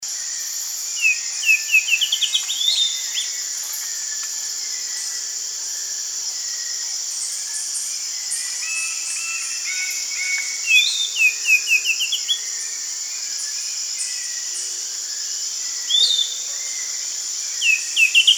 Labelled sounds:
Black-capped Becard (Pachyramphus marginatus)
- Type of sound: song
- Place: Sacha Lodge, Sucumbios, Ecuador
- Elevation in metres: 240
- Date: 2016-02-18 07:30
- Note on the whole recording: Vocalizations in response to playback from a bird (same as in XC304864) in canopy about 25m up of transitional forest by canopy tower